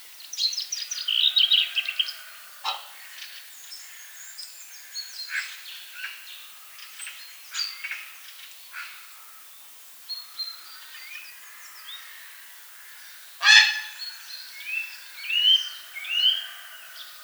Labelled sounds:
Grey Heron (Ardea cinerea)
- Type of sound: call